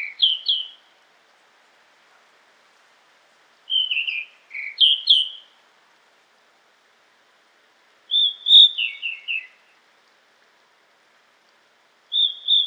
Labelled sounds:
Tropical Mockingbird (Mimus gilvus)
- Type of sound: song